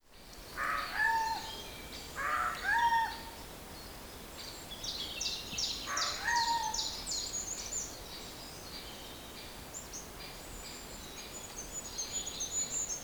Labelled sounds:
Eurasian Jay (Garrulus glandarius)
- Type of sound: call
- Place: Fridefont, Cantal, Auvergne Rhône-Alpes, France
- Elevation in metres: 850
- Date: 2016-04-10 11:10